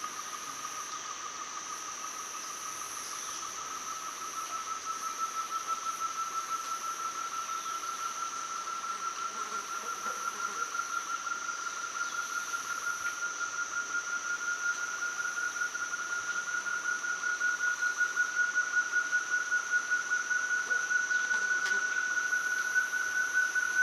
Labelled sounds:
Schwartz's Antthrush (Chamaeza turdina)
- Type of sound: song